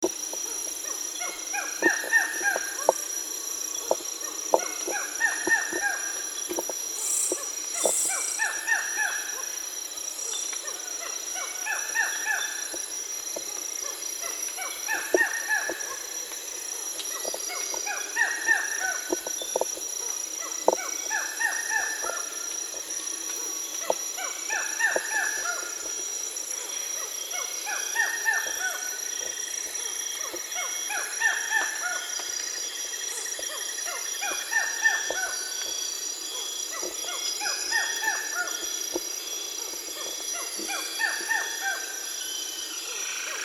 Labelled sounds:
Lined Forest Falcon (Micrastur gilvicollis)
- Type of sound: call
- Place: Purus River, Boca do Acre, State of Amazonas, Brazil
- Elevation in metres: 150
- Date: 2017-06-21 04:30
- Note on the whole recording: FCF02161 - Fonoteca Casa da Floresta